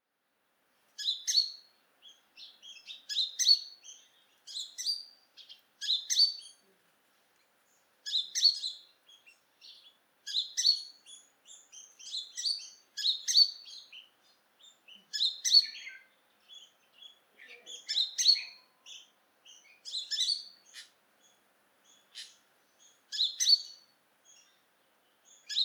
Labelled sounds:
Brown-throated Sunbird (Anthreptes malacensis)
- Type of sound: call
- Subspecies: malacensis
- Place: Ban Vatnak, Vientiane Prefecture, Laos
- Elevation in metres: 180
- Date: 2024-03-03 16:30